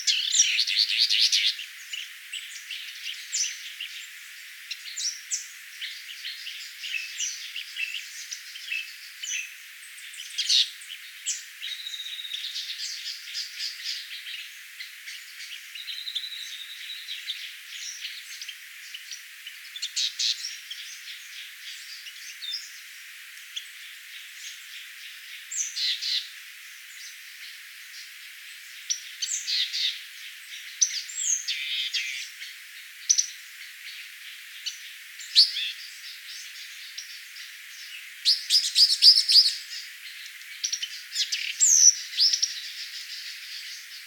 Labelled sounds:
White-bellied Tit (Melaniparus albiventris)
- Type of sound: song
- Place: Agoro Agu Forest Reserve, Lamwo, Northern Region, Uganda
- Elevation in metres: 1900
- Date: 2016-08-07 07:30